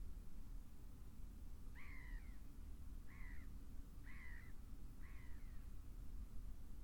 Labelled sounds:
Black-headed Gull (Chroicocephalus ridibundus)
- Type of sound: nocturnal flight call
- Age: adult
- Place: Great Britain, North Yorkshire, England, United Kingdom
- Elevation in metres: 30
- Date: 2020-04-27 23:30